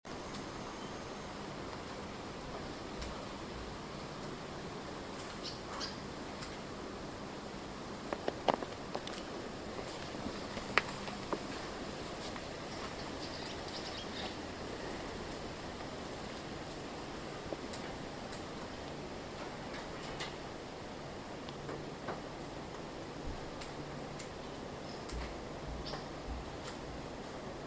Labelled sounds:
White-eared Monarch (Carterornis leucotis)
- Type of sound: call
- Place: Cassowary House, Kuranda, Queensland, Australia
- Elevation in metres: 360
- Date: 2011-04-11 09:30
- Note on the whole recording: Usual call of foraging birds, which keep high in the canopy